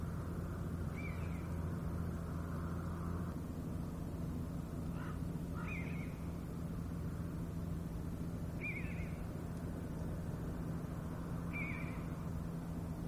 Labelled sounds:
Common Buzzard (Buteo buteo)
- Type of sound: call
- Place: Region Hannover (near Uetze), Niedersachsen, Germany
- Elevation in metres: 50
- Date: 2021-08-25 06:12